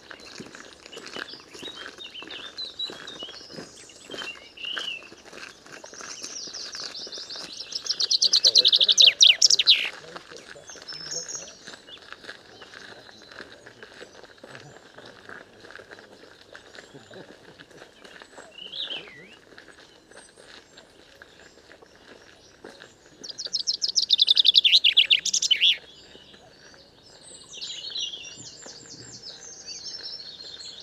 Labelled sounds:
Common Chaffinch (Fringilla coelebs)